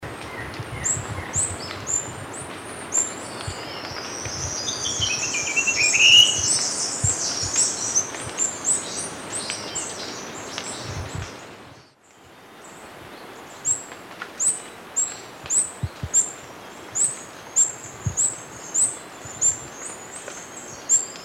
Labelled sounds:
White-throated Daggerbill (Schistes albogularis)
- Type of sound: song
- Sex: male
- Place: Pichincha: 'Tandayapa Bird Lodge', Ecuador
- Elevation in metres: 1780
- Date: 2002-07-27 06:45